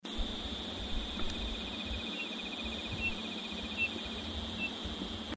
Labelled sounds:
Spotted Nothura (Nothura maculosa)
- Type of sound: call
- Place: Garça, São Paulo, Brazil
- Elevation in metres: 650
- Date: 2010-11-01 18:00